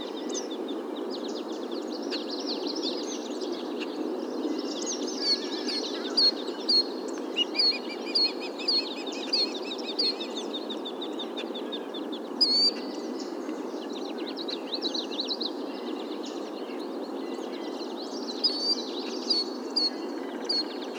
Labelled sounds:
Western Osprey (Pandion haliaetus)